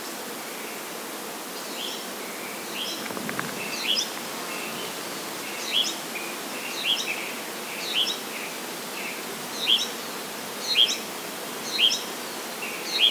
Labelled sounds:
Hutton's Vireo (Vireo huttoni)
- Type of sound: call, song
- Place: Rubio Canyon, Altadena, San Gabriel Mountains, Los Angeles County, California, United States
- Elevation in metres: 550
- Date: 2020-05-02 10:55